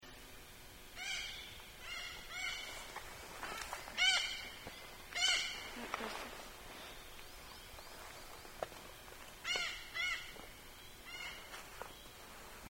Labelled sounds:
Red-breasted Parakeet (Psittacula alexandri)
- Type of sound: flight call
- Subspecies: fasciata
- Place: near Saw (on road to Chauk), Myanmar
- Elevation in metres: 550
- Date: 2011-01-19 07:30